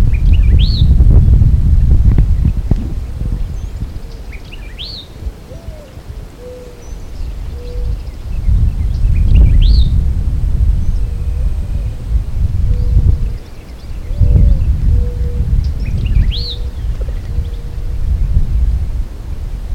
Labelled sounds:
White-eyed Vireo (Vireo griseus)
- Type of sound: song